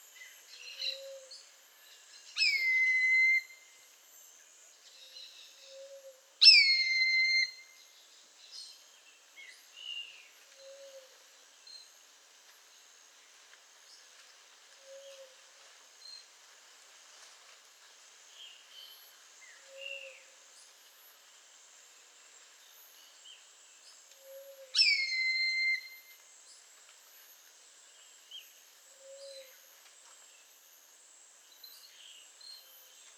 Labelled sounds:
Slate-colored Hawk (Buteogallus schistaceus)
- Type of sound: call